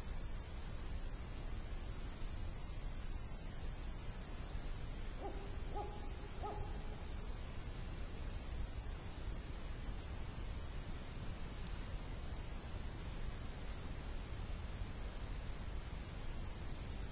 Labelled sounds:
Ural Owl (Strix uralensis)
- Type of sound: alarm call